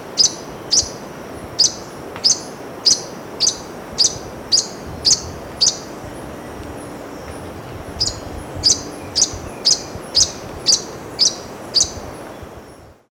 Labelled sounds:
Brown Violetear (Colibri delphinae)
- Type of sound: song